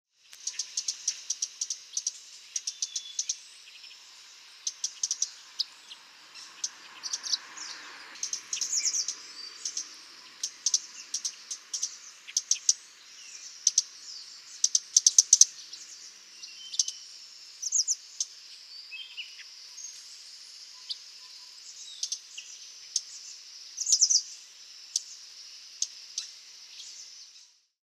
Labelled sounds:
Fire-breasted Flowerpecker (Dicaeum ignipectus)
- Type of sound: call
- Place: Old road area. Fraser's Hill (Bukit Fraser), Pahang, Malaysia
- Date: 2014-05-27 16:00